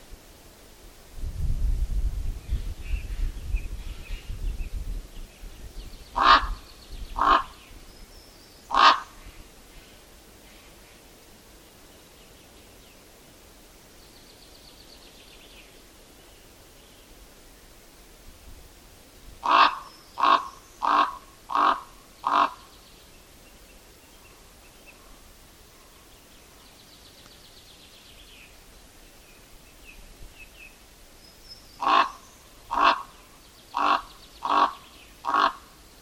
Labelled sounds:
Northern Raven (Corvus corax)
- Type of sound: call